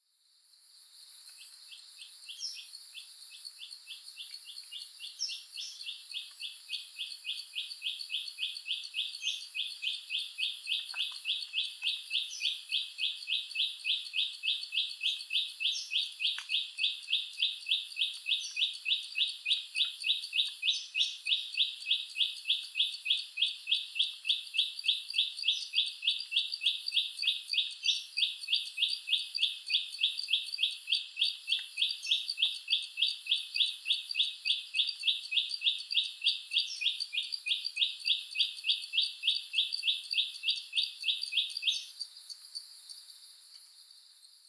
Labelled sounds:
Little Spiderhunter (Arachnothera longirostra)
- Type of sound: song
- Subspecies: sordida
- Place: Phou Phanang (Tun Wealth), Vientiane Prefecture, Laos
- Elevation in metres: 180
- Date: 2021-09-06 07:45
- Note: Initially thought to be Common Tailorbird, but structure of song and length of monotonous series seems to better fit Little Spiderhunter (which is also present in this area)